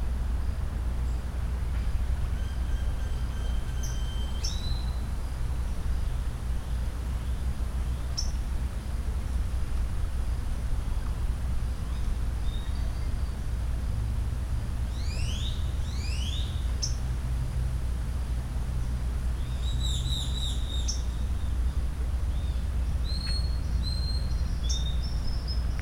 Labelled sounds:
Northern Waterthrush (Parkesia noveboracensis)
- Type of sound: song